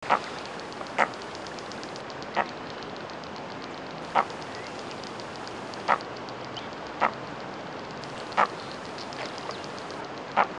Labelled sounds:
Andean Coot (Fulica ardesiaca)
- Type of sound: call
- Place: Huacarpay lake and wetlands - Cusco, Peru
- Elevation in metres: 3080
- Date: 2007-07-29 07:00